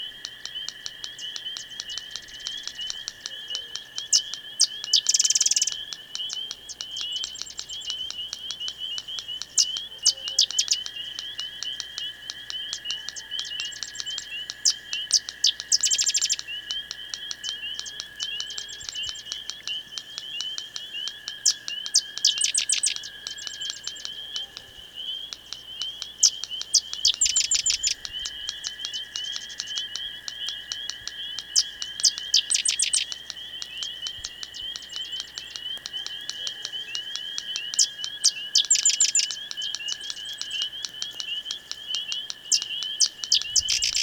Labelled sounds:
Yellow Rail (Coturnicops noveboracensis)
- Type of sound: call
- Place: McGregor Marsh, Aitkin Co., Minnesota, United States
- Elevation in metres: 380
- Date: 2020-05-24 00:30
- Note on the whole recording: A single rail clicking about 10 yards from the road. A nearby Sedge Wren is very prominent in the recording as well